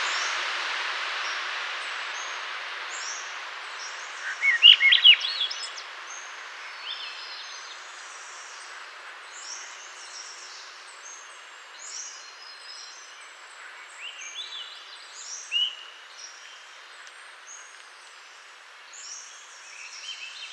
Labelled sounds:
Swainson's Thrush (Catharus ustulatus)